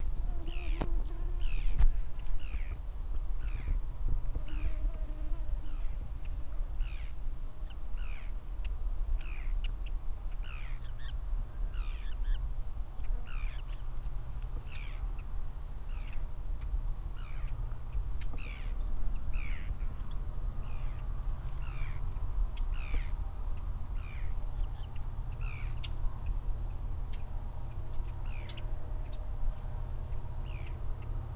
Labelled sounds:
Forster's Tern (Sterna forsteri)
- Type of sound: call
- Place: Sabine NWR Wetland Walkway, Cameron Parish, Louisiana, United States
- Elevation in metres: 0
- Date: 2024-03-10 15:00
- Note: Unmodified recording of single bird foraging over saltmarsh on sunny day with calm wind. Recorded from boardwalk near the (temporarily closed) observation tower. Calls are similar to Keer calls, not like the more agitated calls recorded on 3/20/24 at the Blue Goose Trail a few miles away. Rails, Winter Wren, and Grasshopper Sparrow also photographed or recorded near this site on same visit. Temp. had been 47 degrees in the morning and had risen to upper 60s. The recordings of the same species made on 3/20/24 at Blue Goose Trail are XC883549, XC883550, and XC883553 and these are Tick, Peent, Screech and Kew calls